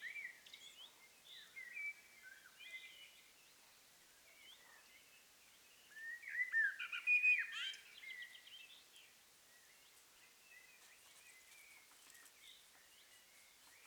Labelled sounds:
Common Blackbird (Turdus merula)
- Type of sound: song